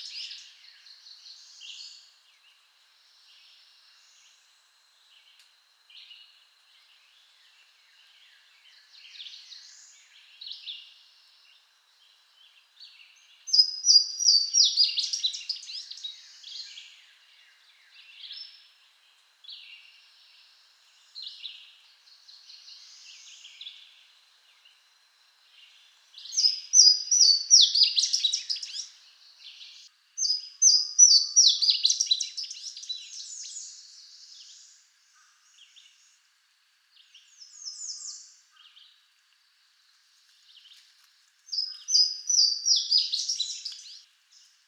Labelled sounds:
Louisiana Waterthrush (Parkesia motacilla)
- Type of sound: song